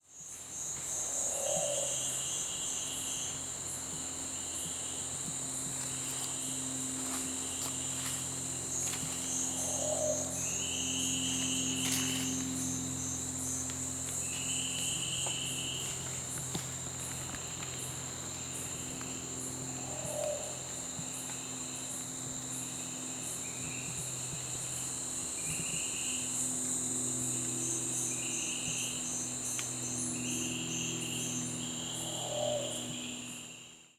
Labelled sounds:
Plumbeous Pigeon (Patagioenas plumbea)
- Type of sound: call
- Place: Arutam community, Ecuador
- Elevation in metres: 950
- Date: 2013-11-03 13:00